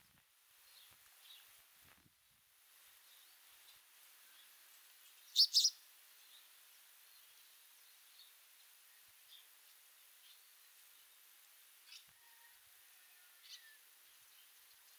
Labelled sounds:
Iago Sparrow (Passer iagoensis)
- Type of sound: call